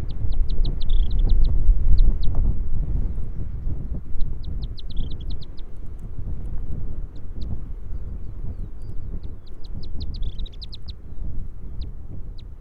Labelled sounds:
Buff-winged Cinclodes (Cinclodes fuscus)
- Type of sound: song